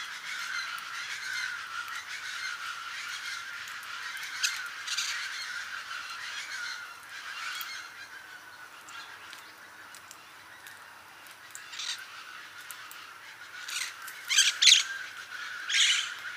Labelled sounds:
Green Parakeet (Psittacara holochlorus)